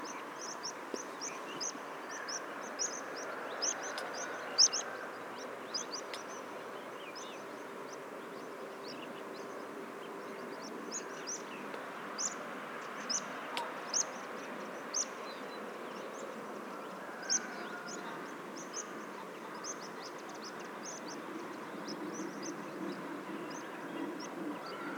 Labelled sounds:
Water Pipit (Anthus spinoletta)
- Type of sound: flight call
- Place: Gif-sur-Yvette, Essonne, Île-de-France, France
- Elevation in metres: 60
- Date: 2015-12-13 08:30
- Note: 3 birds flying off. Filtered